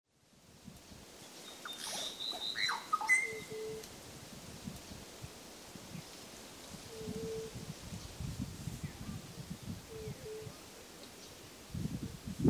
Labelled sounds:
White-tipped Dove (Leptotila verreauxi)
- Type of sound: song
- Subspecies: decolor
- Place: Reserva Natural La Ceiba (Zapotillo - Loja) Cabeza de Toro, Ecuador
- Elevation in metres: 460
- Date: 2014-02-16 09:00